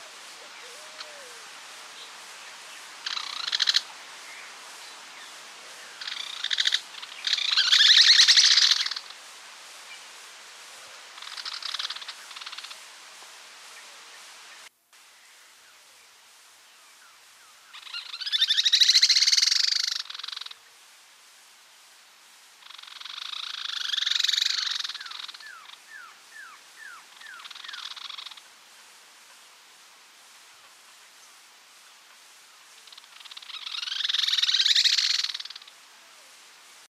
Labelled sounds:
Yellow-chinned Spinetail (Certhiaxis cinnamomeus)